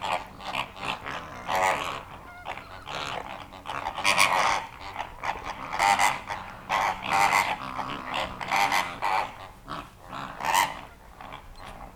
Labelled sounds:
Greater Flamingo (Phoenicopterus roseus)
- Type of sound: call